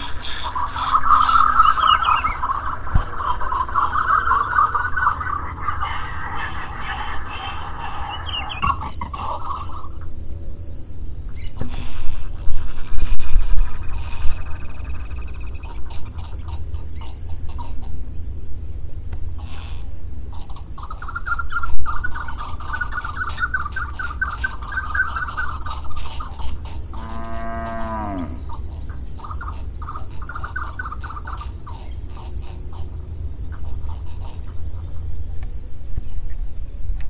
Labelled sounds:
Greater Ani (Crotophaga major)